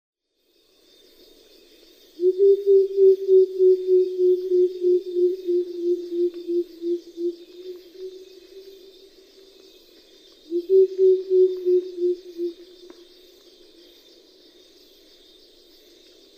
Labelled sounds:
Black-throated Coucal (Centropus leucogaster)
- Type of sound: song
- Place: Bobiri Butterfly Reserve, Ghana
- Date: 2022-03-12 19:00